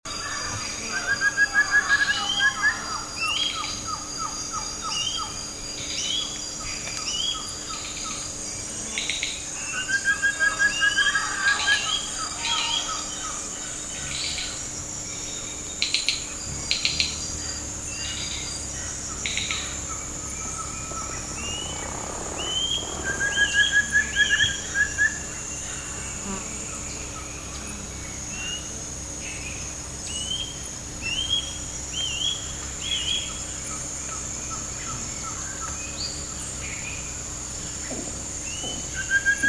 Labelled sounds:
Wing-barred Piprites (Piprites chloris)
- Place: PNN Chiribiquete, cunaré- Amú, Colombia
- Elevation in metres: 350
- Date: 2001-01-02